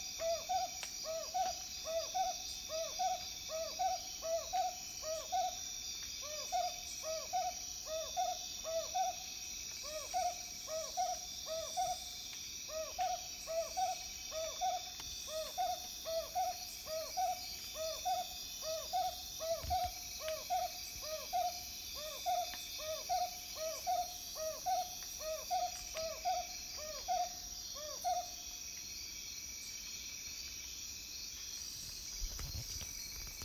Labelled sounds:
Marbled Wood Quail (Odontophorus gujanensis)
- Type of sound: song